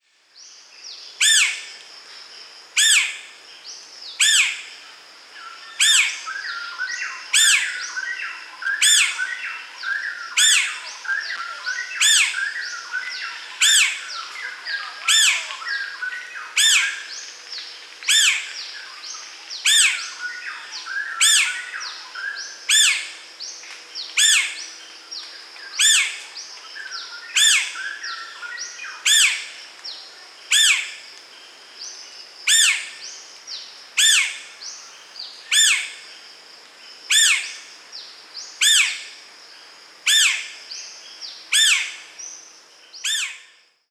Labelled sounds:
Blue-winged Pitta (Pitta moluccensis)
- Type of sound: alarm call, call
- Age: adult
- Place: Chek Jawa, Pulau Ubin, Singapore
- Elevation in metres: 30
- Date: 2020-08-01 08:30